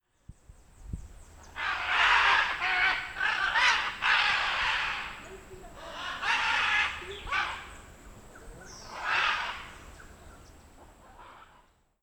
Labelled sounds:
Scarlet Macaw (Ara macao)
- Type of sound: call
- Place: Cerro Lodge, Tarcoles, Puntarenas, Costa Rica
- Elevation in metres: 70
- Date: 2017-11-19 16:30